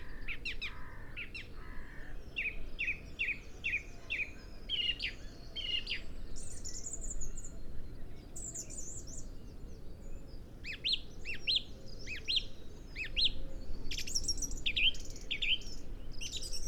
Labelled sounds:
Song Thrush (Turdus philomelos)
- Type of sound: song